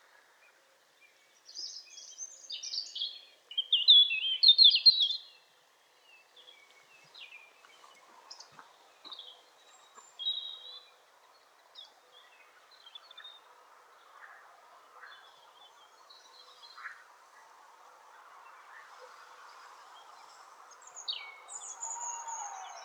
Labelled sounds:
European Nightjar (Caprimulgus europaeus)